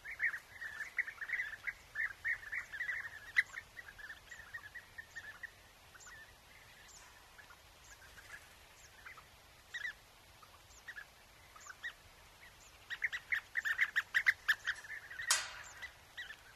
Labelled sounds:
European Bee-eater (Merops apiaster)